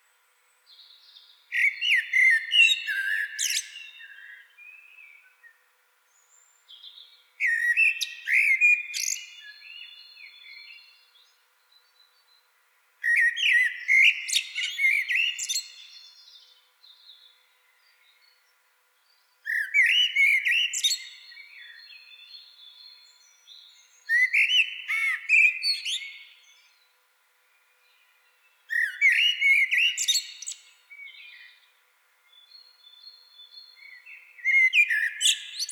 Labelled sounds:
Common Blackbird (Turdus merula)
- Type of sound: song